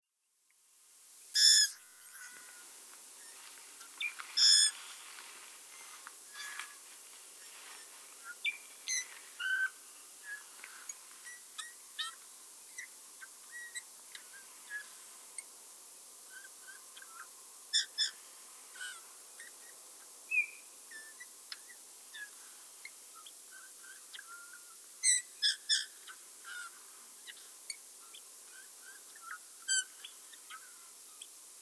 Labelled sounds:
Eurasian Bullfinch (Pyrrhula pyrrhula)
- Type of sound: song
- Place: Høsbjør, Ringsaker, County of Hedmark, Norway
- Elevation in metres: 150
- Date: 2018-03-11 16:45